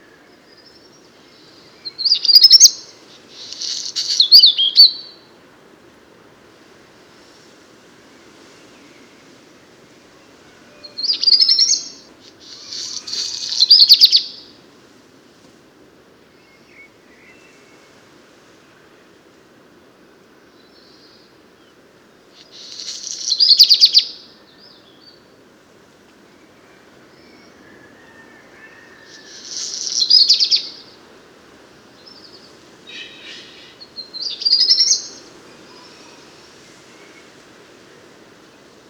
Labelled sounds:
Black Redstart (Phoenicurus ochruros)
- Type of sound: song